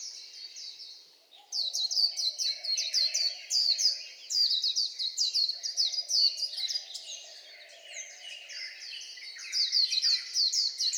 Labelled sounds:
Swinhoe's White-eye (Zosterops simplex)
- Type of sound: dawn song